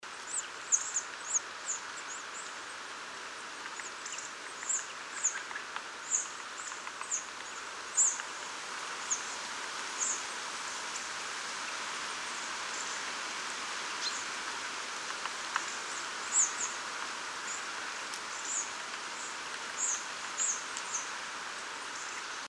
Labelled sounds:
Hawfinch (Coccothraustes coccothraustes)
- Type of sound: flight call
- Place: L'Anoia (near Veciana), Barcelona, Catalunya, Spain
- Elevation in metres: 750
- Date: 2017-12-02 08:30